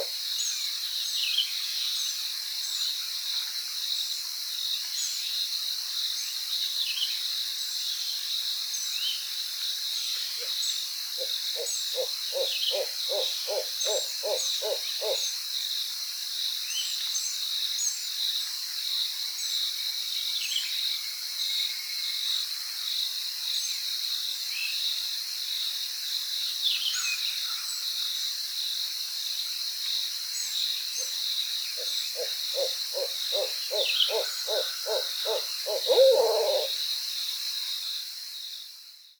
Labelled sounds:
Barred Owl (Strix varia)